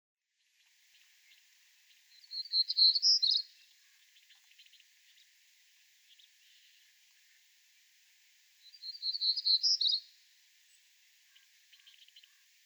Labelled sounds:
Black-throated Grey Warbler (Setophaga nigrescens)
- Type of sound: song
- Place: Little Firehole Road, Flaming Gorge NRA, Wyoming, United States
- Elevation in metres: 2100
- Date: 2013-05-17 09:00